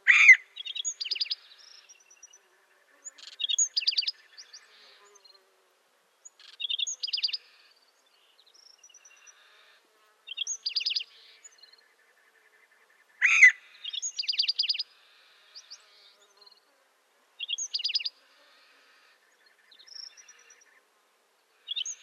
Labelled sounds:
Scaled Quail (Callipepla squamata)